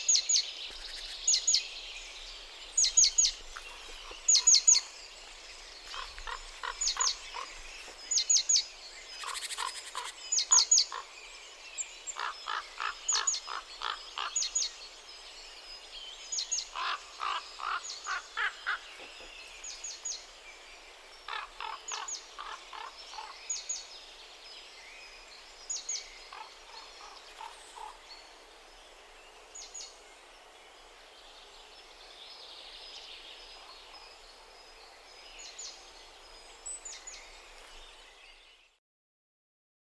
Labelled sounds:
Great Tit (Parus major)
- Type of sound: call